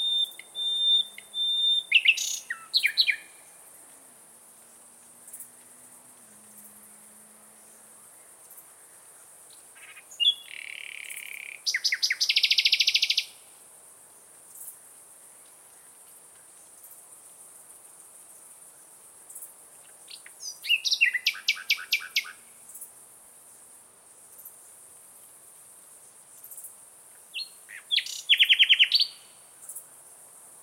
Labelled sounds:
Common Nightingale (Luscinia megarhynchos)
- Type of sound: song